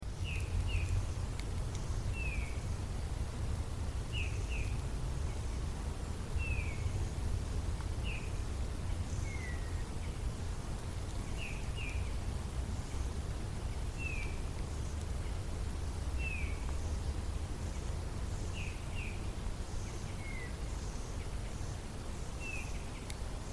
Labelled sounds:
Eurasian Bullfinch (Pyrrhula pyrrhula)
- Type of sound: Short song, call
- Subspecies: europaea
- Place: Haut-Jura, Gex, Ain, France
- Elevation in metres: 1300
- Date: 2009-08-01 08:00